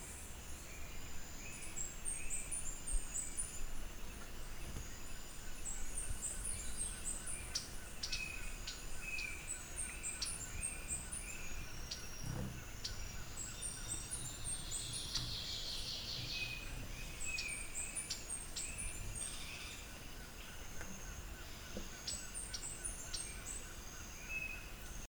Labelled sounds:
Dusky-faced Tanager (Mitrospingus cassinii)
- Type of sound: song